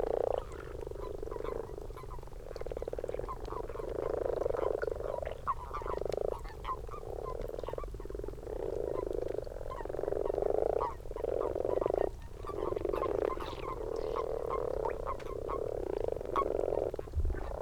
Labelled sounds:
Common Frog (Rana temporaria)
- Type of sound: advertisement call